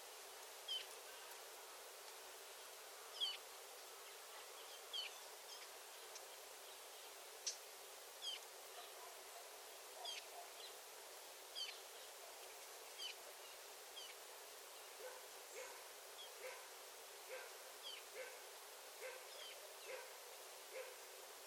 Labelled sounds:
Eurasian Blackcap (Sylvia atricapilla)
- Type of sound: call